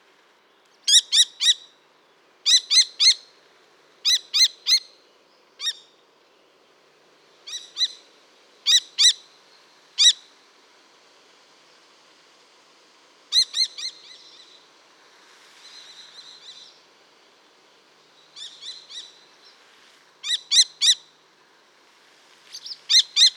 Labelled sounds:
Common Kestrel (Falco tinnunculus)
- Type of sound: alarm call